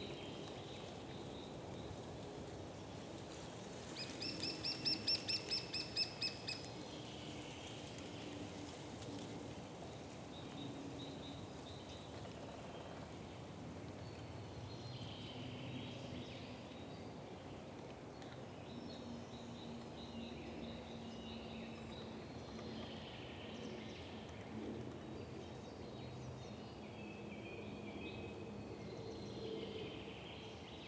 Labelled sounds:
Lesser Spotted Woodpecker (Dryobates minor)
- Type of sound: song